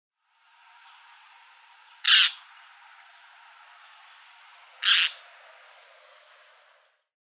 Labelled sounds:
Roseate Tern (Sterna dougallii)
- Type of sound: flight call
- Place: Marathon, Monroe, Florida, United States
- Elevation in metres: 0
- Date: 2013-07-04 08:45
- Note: flying between buildings where Roseate and Least Terns hang out, and I presume they nest